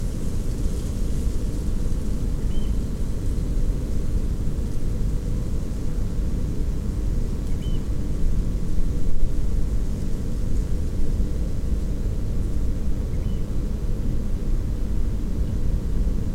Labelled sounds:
Eurasian Oystercatcher (Haematopus ostralegus)
- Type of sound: nocturnal flight call
- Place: Moeskroen, Henegouwen, Waals Gewest, Belgium
- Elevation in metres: 40
- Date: 2020-05-06 00:00